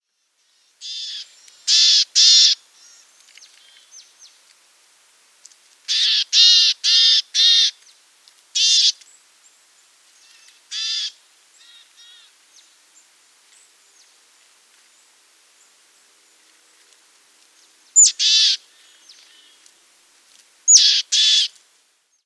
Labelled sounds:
Willow Tit (Poecile montanus)
- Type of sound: alarm call, call
- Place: Tromsdalen, Verdal, Nord-Trøndelag, Norway
- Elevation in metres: 260
- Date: 2016-10-18 12:30